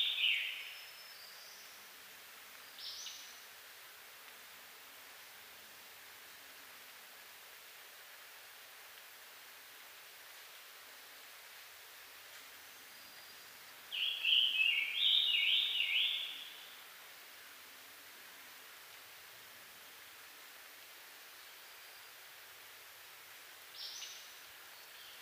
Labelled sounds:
Scarlet Tanager (Piranga olivacea)